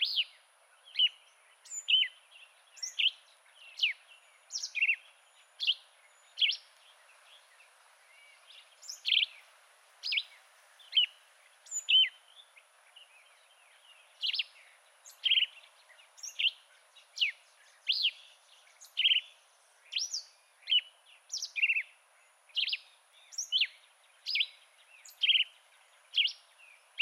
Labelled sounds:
Yellow-green Vireo (Vireo flavoviridis)
- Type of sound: song